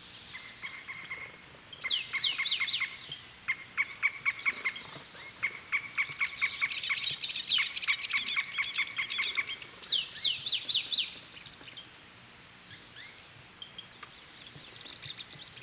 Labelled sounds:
Yellow-breasted Brushfinch (Atlapetes latinuchus)
- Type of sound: song